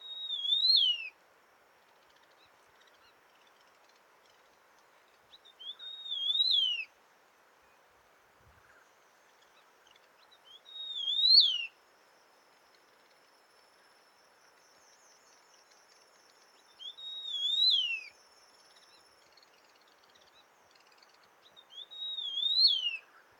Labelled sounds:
Sunda Bush Warbler (Horornis vulcanius)